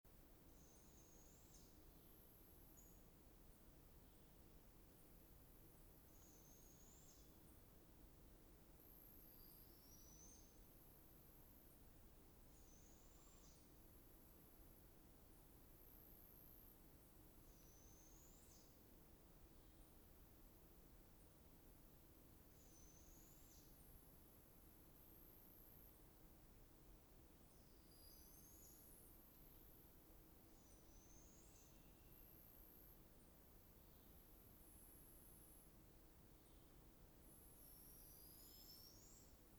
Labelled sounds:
Barred Owl (Strix varia)
- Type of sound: begging call
- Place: Skamania County, Washington, United States
- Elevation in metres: 1000
- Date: 2017-06-28 20:53
- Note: Thanks to Bruce Lagerquist for helping me identify this mystery as the faint, faint screeching of a juvenile Northern Barred Owl, Strix varia. Original Mystery post: Hello, People Who Are Much More Knowledgeable Than I, Later in the same recording as XC383129 comes a clearer recording of this wheezy bird. Location: Gifford Pinchot National Forest, western slopes of Mt. Adams, Skamania County, WA, USA Habitat: coniferous slope of Mt Adams, dense and tall mixed stand of Grand Fir and Douglas Fir Once I know what I'm listening to, I hope to be able to pay y'all back by helping others make their IDs. -thanks! -andy